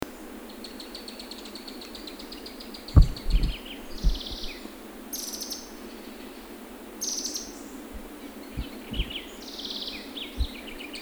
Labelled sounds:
White-crested Tyrannulet (Serpophaga subcristata)
- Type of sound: call, song
- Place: Araraquara, São Paulo, Brazil
- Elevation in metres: 700
- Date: 2012-06-19 07:00
- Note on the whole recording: FNJV 29902 - Casa da Floresta